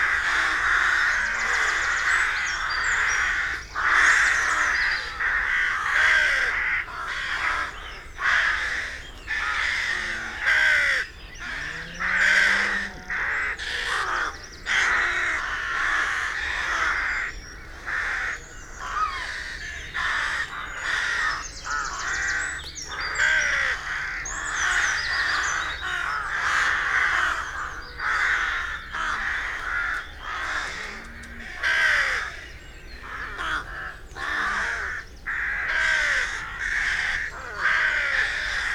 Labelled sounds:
Rook (Corvus frugilegus)